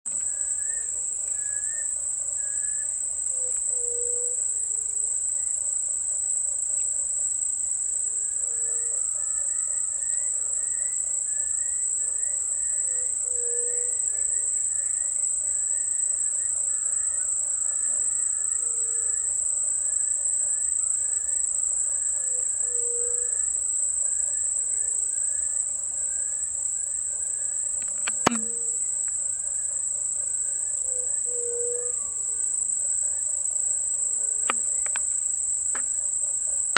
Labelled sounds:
Uniform Crake (Amaurolimnas concolor)
- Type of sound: duet, song
- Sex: female, male
- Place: São Manuel, São Paulo, Brazil
- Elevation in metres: 550
- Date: 2018-09-25 18:30
- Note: More than two birds in a riparian forest